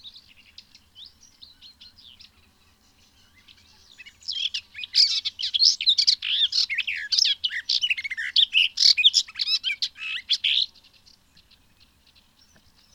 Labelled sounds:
Garden Warbler (Sylvia borin)
- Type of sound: song